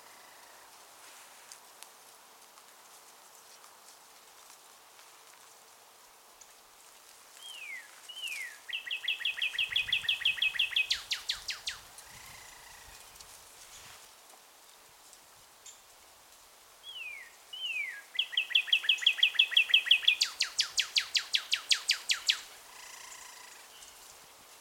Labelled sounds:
Northern Cardinal (Cardinalis cardinalis)
- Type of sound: song